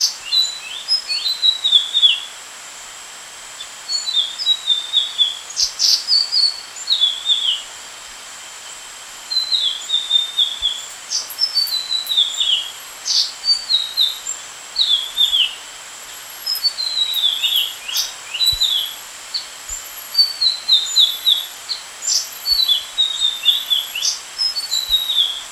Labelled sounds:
Streaked Bulbul (Ixos malaccensis)
- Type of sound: song
- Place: Lochut, Waeng District, Narathiwat, Thailand
- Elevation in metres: 110
- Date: 2022-06-24 09:00